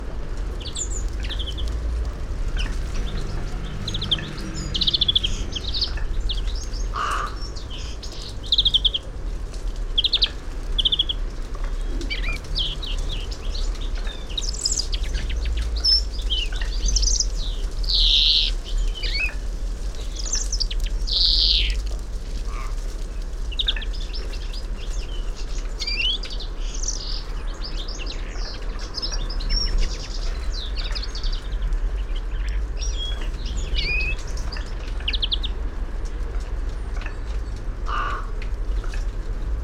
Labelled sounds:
European Greenfinch (Chloris chloris)
- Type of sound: subsong
- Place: Ireland (near Cobh), Cork, County Cork, Ireland
- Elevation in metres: 30
- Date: 2021-02-08 9:00
- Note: Passively-recorded with a Dodotronic Hi-Sound Stereo Parabola + Olympus LS-12 recorder, set to record throughout the day, pointing at a bird feeding station in a privately-owned garden